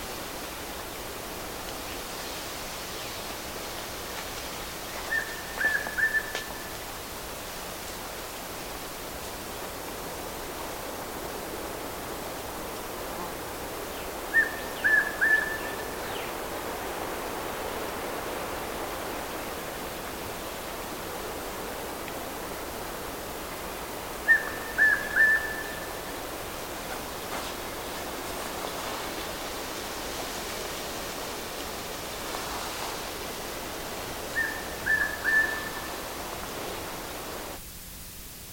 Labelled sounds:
Tawny Antpitta (Grallaria quitensis)